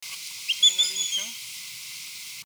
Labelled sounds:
Rufous Crab Hawk (Buteogallus aequinoctialis)
- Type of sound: song
- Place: PE-035 (near Itapissuma), Itapissuma, Pernambuco, Brazil
- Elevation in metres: 10
- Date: 2020-10-14 06:30
- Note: FCF 02915